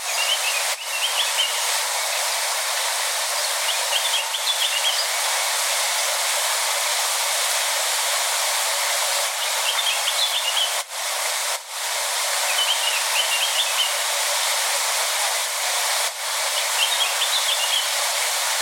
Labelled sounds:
Spectacled Bulbul (Ixodia erythropthalmos)
- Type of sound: song
- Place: Poring Hot Springs, Sabah, Borneo, Malaysia
- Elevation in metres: 460
- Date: 2012-12-01 06:55
- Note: Song heard on two consecutive mornings from hotel window (bird in scrubby/second growth habitat)